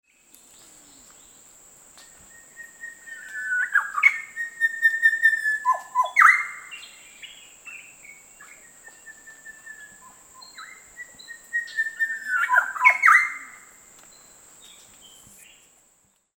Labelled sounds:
Grey Shrikethrush (Colluricincla harmonica)
- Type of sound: song
- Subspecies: superciliosa
- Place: Lake Warangai, East Sepik Province, Papua New Guinea
- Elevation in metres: 45
- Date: 2010-06-16 08:50
- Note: In seasonally flooded Barringtonia/Neonauclea woodland at the edge of Lake Warangai